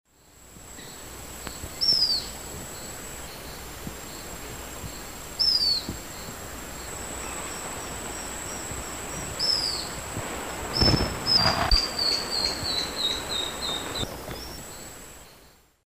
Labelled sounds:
Cinnamon Neopipo (Neopipo cinnamomea)
- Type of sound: call, song, calls
- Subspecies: cinnamomea
- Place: Pastaza: Kapawi area, Ecuador
- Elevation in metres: 250